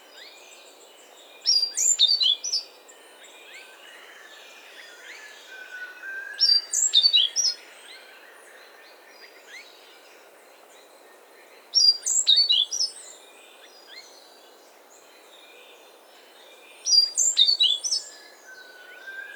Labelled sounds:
Orange-billed Nightingale-Thrush (Catharus aurantiirostris)
- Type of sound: song